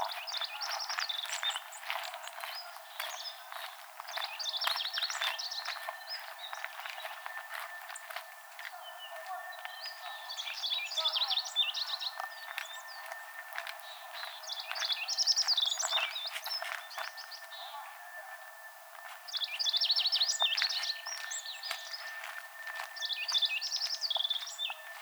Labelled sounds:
Yellow-throated Bunting (Emberiza elegans)
- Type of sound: song
- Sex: male
- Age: adult
- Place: Da'anshan, Beijing, Beijing Shi, China
- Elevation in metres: 650
- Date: 2023-06-01 10:57